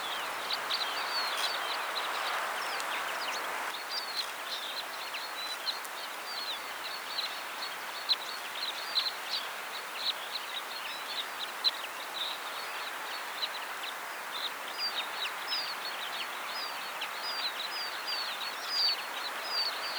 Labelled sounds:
Red Crossbill (Loxia curvirostra)
- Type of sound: flight call